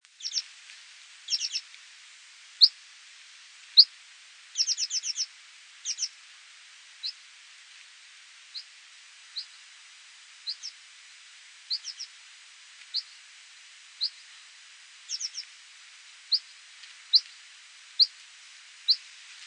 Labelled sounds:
Buff-bellied Pipit (Anthus rubescens)
- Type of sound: flight call
- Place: Mt. Margaret, Denali National Park, AK, United States
- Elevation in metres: 1500
- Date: 2009-08-01 14:13